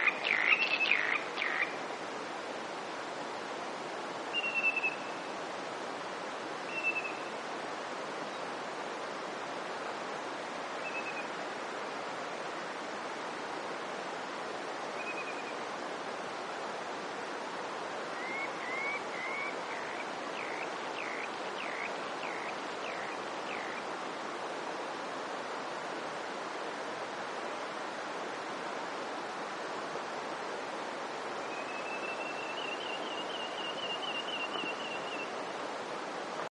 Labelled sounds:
Surfbird (Calidris virgata)
- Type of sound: song